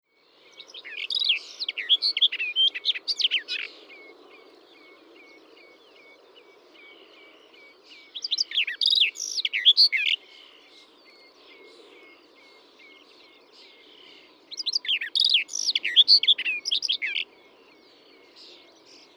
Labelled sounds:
Barred Warbler (Curruca nisoria)
- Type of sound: song, wingbeats
- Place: Parboäng, Öland, Sweden
- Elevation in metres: 0
- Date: 2018-05-29 06:15